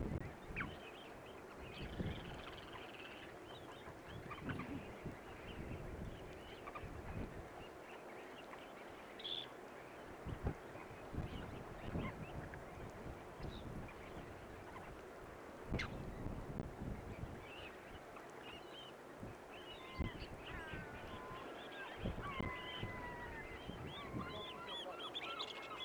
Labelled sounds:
Dunlin (Calidris alpina)